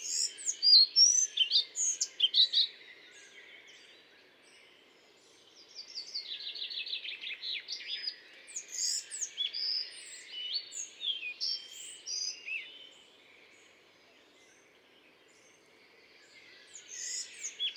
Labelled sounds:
Collared Flycatcher (Ficedula albicollis)
- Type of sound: song